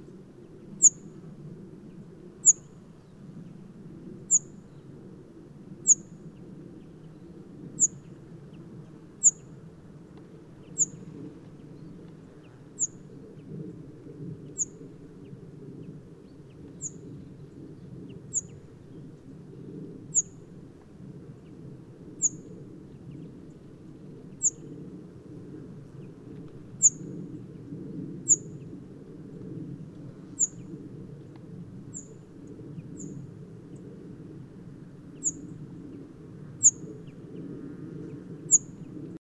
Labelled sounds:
Cirl Bunting (Emberiza cirlus)
- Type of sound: call